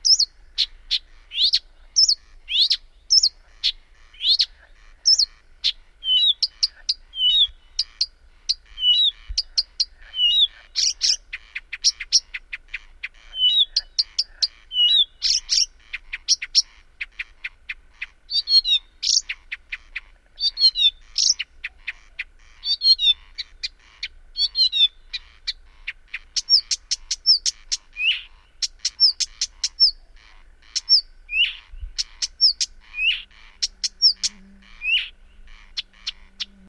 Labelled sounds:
Blyth's Reed Warbler (Acrocephalus dumetorum)
- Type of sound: song